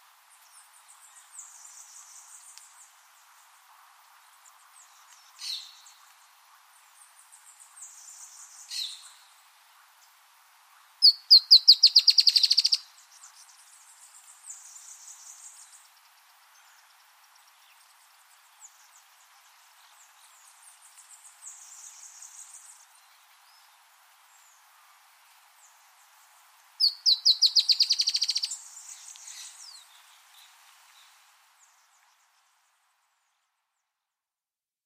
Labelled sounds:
Dusky-tailed Antbird (Drymophila malura)
- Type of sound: song